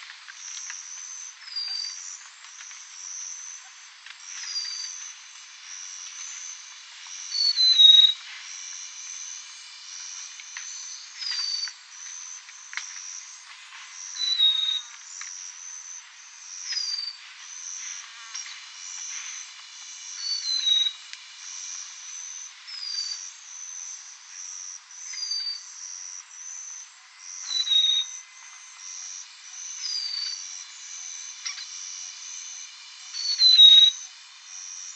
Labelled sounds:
Little Slaty Flycatcher (Ficedula basilanica)
- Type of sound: song